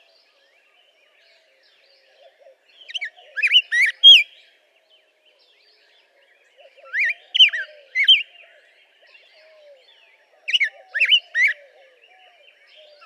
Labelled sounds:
Yellow Grosbeak (Pheucticus chrysopeplus)
- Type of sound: song